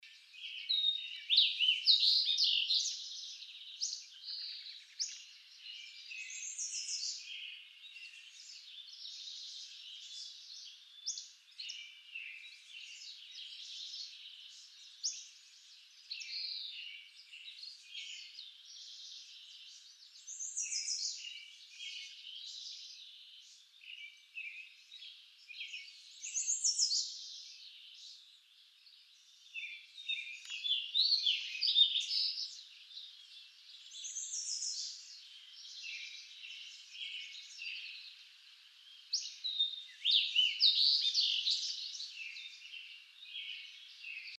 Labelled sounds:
Slate-colored Fox Sparrow (Passerella schistacea)
- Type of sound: song
- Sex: male
- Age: adult
- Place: Lower Penstemon CG, South Hills, Idaho, United States
- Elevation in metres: 2000
- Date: 2018-06-14 05:20
- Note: subspecies somewhere in the swarthi to schistacea range